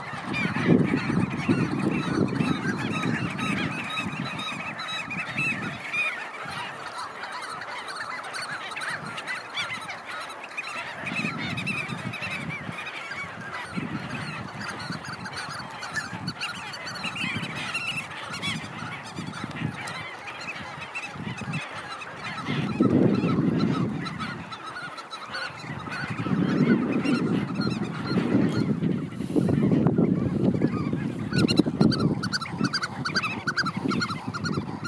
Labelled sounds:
Fluttering Shearwater (Puffinus gavia)
- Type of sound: call